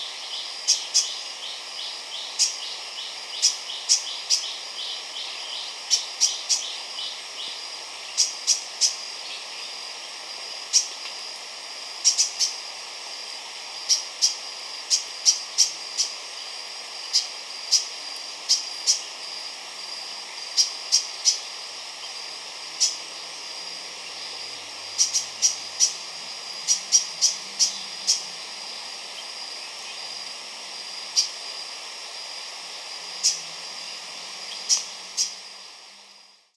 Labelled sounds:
Little Spiderhunter (Arachnothera longirostra)
- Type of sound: call